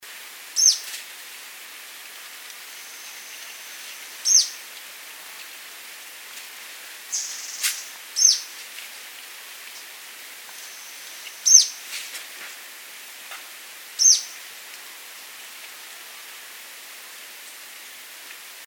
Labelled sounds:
Inca Flycatcher (Leptopogon taczanowskii)
- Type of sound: call?
- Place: Rio Chido Trail above La Florida, Amazonas, Peru
- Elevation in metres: 2800
- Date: 2005-07-12 14:00